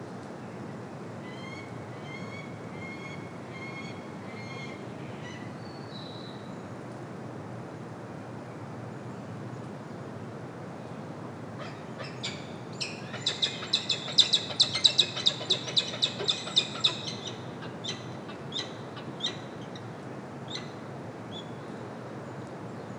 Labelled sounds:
Peregrine Falcon (Falco peregrinus)
- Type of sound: call
- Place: Calvados, Normandy, France
- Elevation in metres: 20
- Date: 2024-03-14 17:59